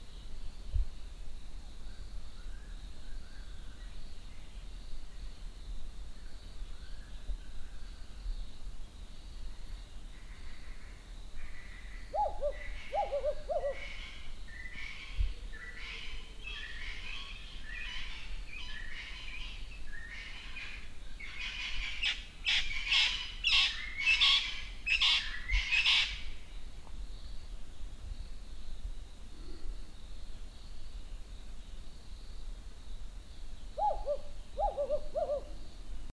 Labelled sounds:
African Wood Owl (Strix woodfordii)
- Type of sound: song